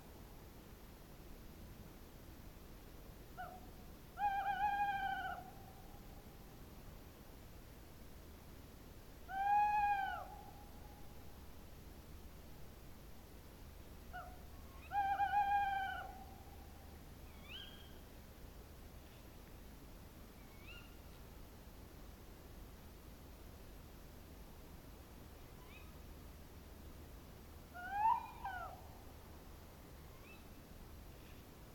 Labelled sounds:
Tawny Owl (Strix aluco)
- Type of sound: song